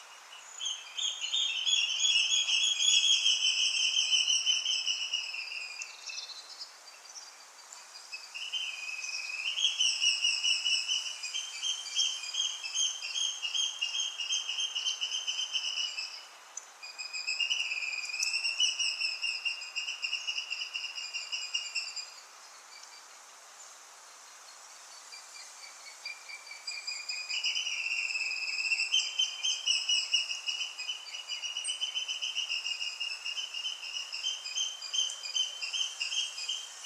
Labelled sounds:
Eurasian Oystercatcher (Haematopus ostralegus)
- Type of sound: call, song
- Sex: female, male
- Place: Genneper Parken, Eindhoven, Noord-Brabant, Netherlands
- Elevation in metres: 20
- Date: 2024-02-29 11:17